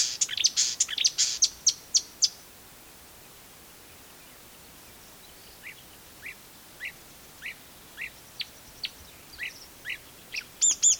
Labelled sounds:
Marsh Warbler (Acrocephalus palustris)
- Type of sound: song